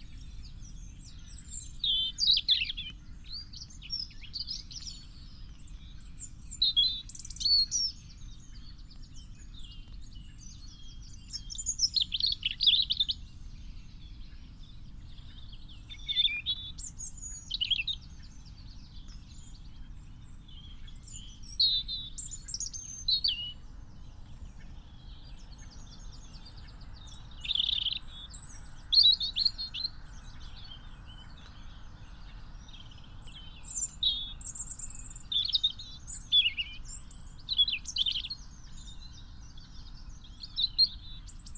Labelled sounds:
European Robin (Erithacus rubecula)
- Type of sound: song